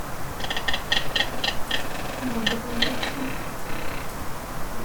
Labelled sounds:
Northern Crested Caracara (Caracara cheriway)
- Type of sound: call
- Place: Palo Injerto, Reserva Monte Mojino, Álamos, Sonora, Mexico
- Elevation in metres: 400
- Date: 2019-12-14 14:30
- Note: A couple of caracaras calling. Noise reduction used